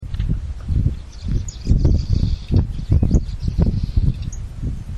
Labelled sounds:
Blue-and-white Swallow (Pygochelidon cyanoleuca)
- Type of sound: song
- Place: Banhado do Maçarico, Rio Grande, Rio Grande do Sul, Brazil
- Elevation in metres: 12
- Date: 2012-08-10 12:00
- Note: In tiny sand forest patch in wetland-grassland mosaic